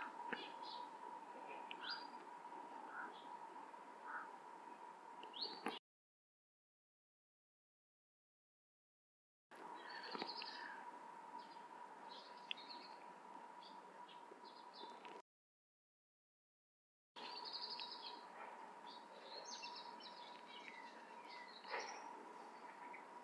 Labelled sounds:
Black Redstart (Phoenicurus ochruros)
- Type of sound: song